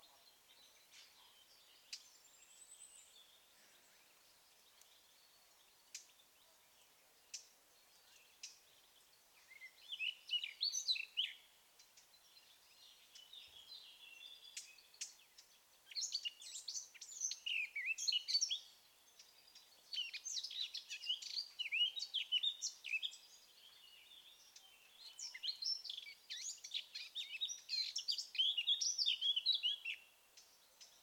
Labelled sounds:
Eurasian Blackcap (Sylvia atricapilla)
- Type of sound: song
- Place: Aspiran, Hérault, Occitanie, France
- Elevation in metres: 80
- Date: 2020-03-25 10:30